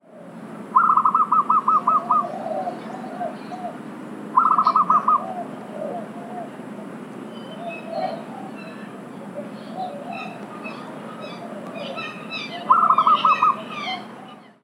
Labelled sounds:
Zebra Dove (Geopelia striata)
- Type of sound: song
- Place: Kota Kinabalu District (near Kota Kinabalu), Bahagian Pantai Barat, Sabah, Malaysia
- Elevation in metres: 0
- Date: 2023-02-06 18:00